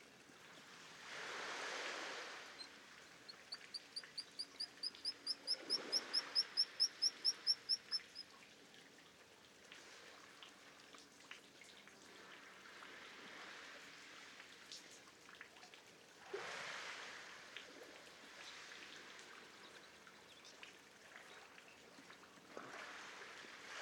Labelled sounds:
Black Guillemot (Cepphus grylle)
- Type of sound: call
- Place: Wicklow, Wicklow, County Wicklow, Ireland
- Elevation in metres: 10
- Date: 2022-05-03 07:30